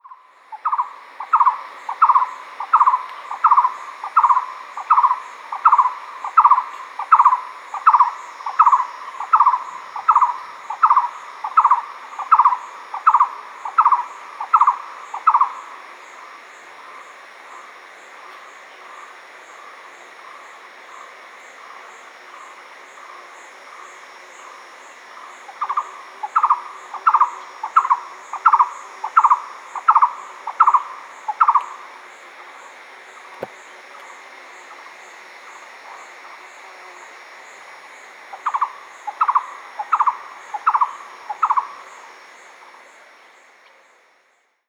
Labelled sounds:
Blue-throated Barbet (Psilopogon asiaticus)
- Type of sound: song
- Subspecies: davisoni
- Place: Mae Fah Luang Arboretum (near Tambon Mae Fa Luang), Mae Fa Luang District, Chang Wat Chiang Rai, Thailand
- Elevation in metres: 1500
- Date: 2023-04-14 12:12